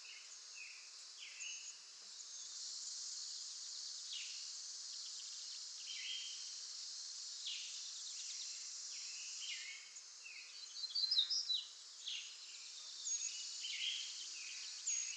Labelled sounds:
Black-throated Grey Warbler (Setophaga nigrescens)
- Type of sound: song